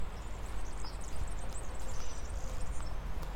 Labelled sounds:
European Serin (Serinus serinus)
- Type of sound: song
- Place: Baix Camp (near Cambrils), Tarragona, Catalunya, Spain
- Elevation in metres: 0
- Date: 2020-06-08 09:00